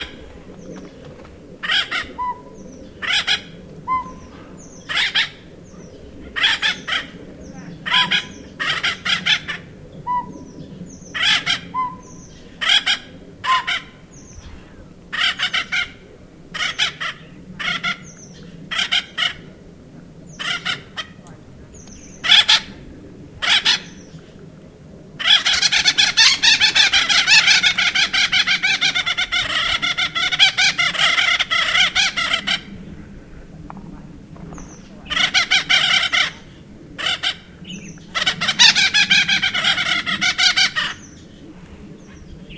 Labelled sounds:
Acorn Woodpecker (Melanerpes formicivorus)
- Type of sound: call
- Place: Sunset Peak lower saddle, Los Angeles County, California, United States
- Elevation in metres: 1600
- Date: 2017-01-16 12:02